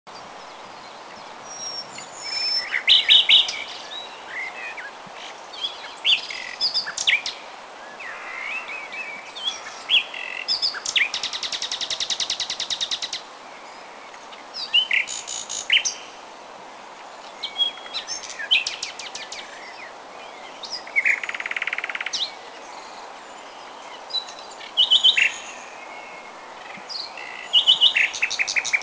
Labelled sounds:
Common Nightingale (Luscinia megarhynchos)
- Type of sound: song
- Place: Viersel, Antwerp, Flanders, Belgium
- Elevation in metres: 10
- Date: 2010-05-15 08:00
- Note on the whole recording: Few birds can rival the song of the Nightingale. The Bare-throated Whistler from Flores in Indonesia certainly does. Whistler sound and photo gallery from Lesser Sundas